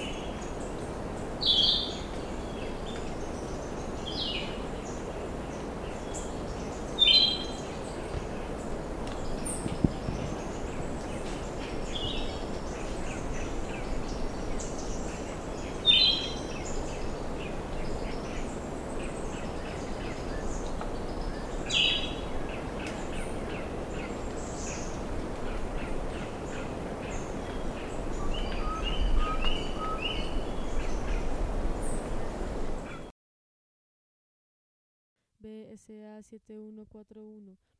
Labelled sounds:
Andean Solitaire (Myadestes ralloides)